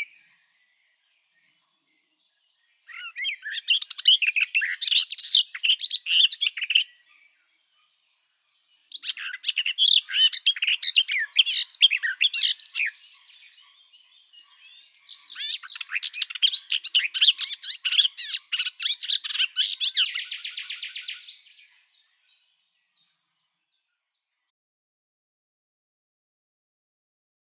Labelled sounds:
Melodious Warbler (Hippolais polyglotta)
- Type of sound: song